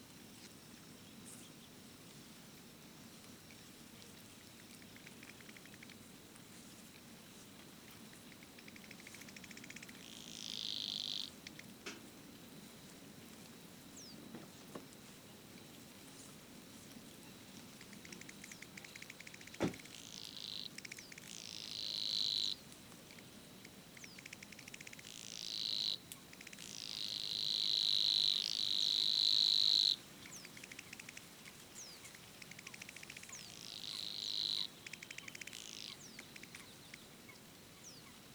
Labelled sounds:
Savi's Warbler (Locustella luscinioides)
- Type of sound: song